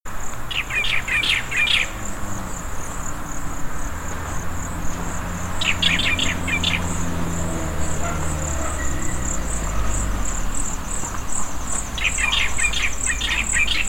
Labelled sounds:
Fork-tailed Drongo (Dicrurus adsimilis)
- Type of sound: alarm call
- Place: Kitwe, Copperbelt, Zambia
- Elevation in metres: 1200
- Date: 2013-10-30 18:00
- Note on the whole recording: mobbing Pied Crows high up in a conifer tree